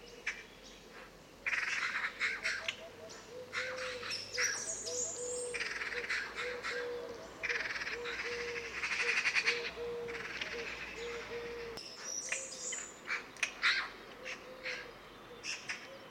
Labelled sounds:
Eurasian Magpie (Pica pica)
- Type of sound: call